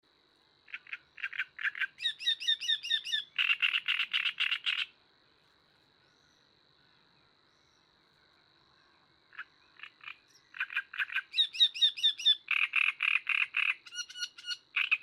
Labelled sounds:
Great Reed Warbler (Acrocephalus arundinaceus)
- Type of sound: song
- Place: Hjälstaviken, Enköping, Sweden
- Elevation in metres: 0
- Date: 2022-06-02 20:00